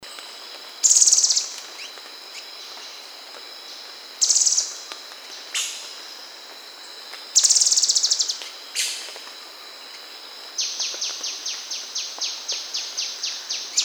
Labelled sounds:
Grey-headed Canary-flycatcher (Culicicapa ceylonensis)
- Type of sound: call
- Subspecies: antioxantha
- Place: Kubah National Park, nr Park HQ, Sarawak, Malaysia
- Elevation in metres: 180
- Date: 2014-02-17 10:06
- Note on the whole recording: Probably the same individual as on XC189993, XC189993